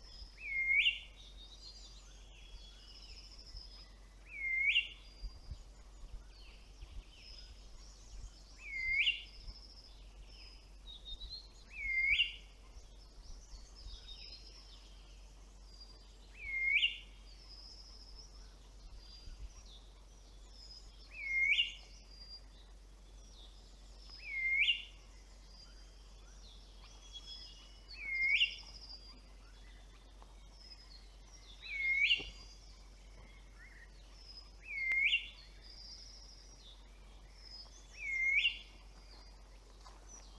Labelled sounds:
Chestnut-crowned Laughingthrush (Trochalopteron erythrocephalum)
- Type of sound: call